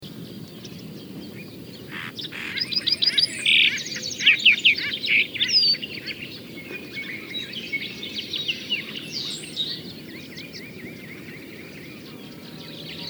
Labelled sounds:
Lark Sparrow (Chondestes grammacus)
- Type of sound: song
- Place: Deer Creek Hills, Sacramento County, California, United States
- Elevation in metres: 60
- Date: 2021-04-08 09:50